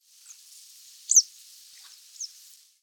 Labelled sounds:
Eastern Yellow Wagtail (Motacilla tschutschensis)
- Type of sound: call, flight call
- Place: Arrondissement de Rochefort (near Marennes-Hiers-Brouage), Charente-Maritime, Nouvelle-Aquitaine, France
- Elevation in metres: 0
- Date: 2022-01-22 12:00